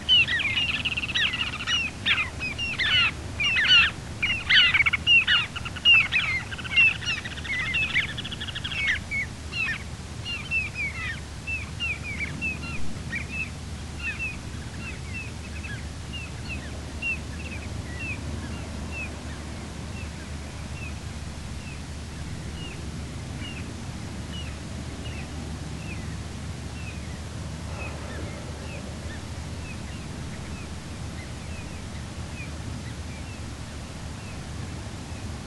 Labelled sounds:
Ruddy Turnstone (Arenaria interpres)
- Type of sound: nocturnal flight call